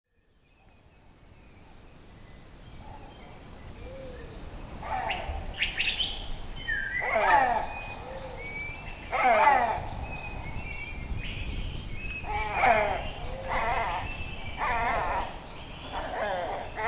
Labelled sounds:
Rufous Hornbill (Buceros hydrocorax)
- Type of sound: call
- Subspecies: hydrocorax
- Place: Hamut, Baliuag, Sierra Madre Mountains, Luzon, Philippines
- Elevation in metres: 1200